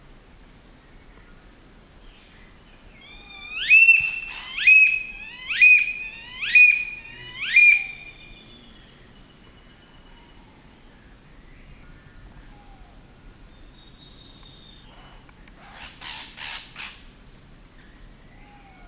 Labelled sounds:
Brigida's Woodcreeper (Hylexetastes brigidai)
- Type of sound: song
- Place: Parque Zoobotânico - Carajás, Parauapebas-PA, Pará, Brazil
- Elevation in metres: 650
- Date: 2019-01-13 08:27